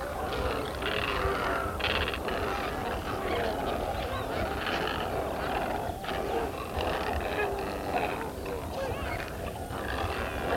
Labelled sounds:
Great Egret (Ardea alba)
- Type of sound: call